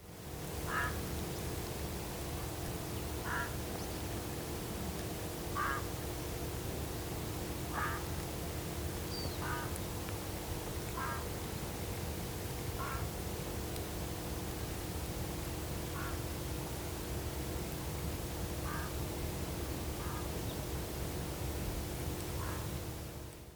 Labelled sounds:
Rook (Corvus frugilegus)
- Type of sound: flight call
- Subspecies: frugilegus
- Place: Challex, Ain, France
- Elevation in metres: 500
- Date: 2013-10-19 10:00